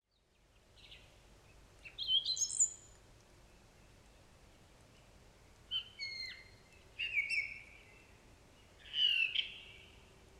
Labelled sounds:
Song Thrush (Turdus philomelos)
- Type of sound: song
- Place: Kåddis, Umeå, Västerbottens län, Sweden
- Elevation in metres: 60
- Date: 2023-07-14 03:30